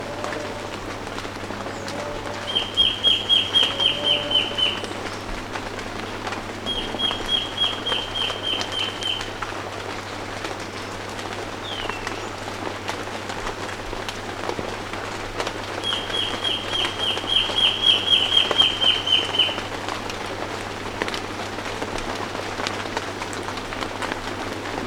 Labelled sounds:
Zeledon's Antbird (Percnostola zeledoni)
- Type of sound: song
- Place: Finca 106.5, Ecuador
- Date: 2002-10-17 07:30
- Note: Perch height 1 m. Distance to mike: 10 m. loudsongs by a pair. Habitat: Evergreen lowland forest, Terra firme forest. Ref: EC06B136